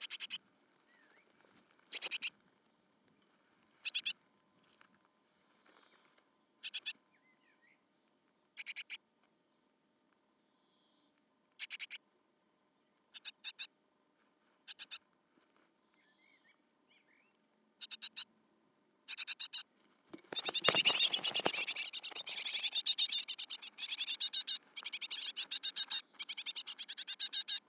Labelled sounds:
Great Tit (Parus major)